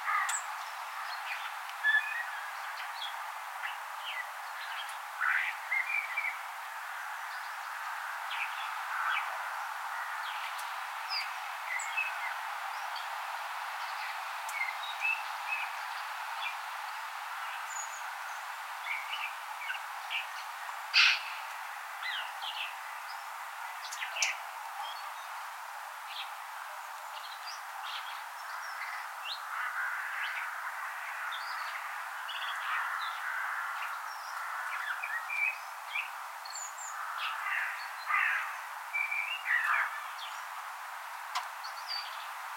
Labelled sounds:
Common Blackbird (Turdus merula)
- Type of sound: call